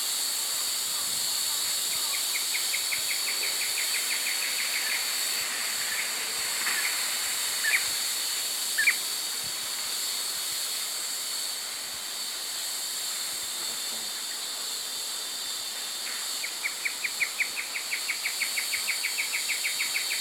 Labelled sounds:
Black-hooded Antwren (Formicivora erythronotos)
- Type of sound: song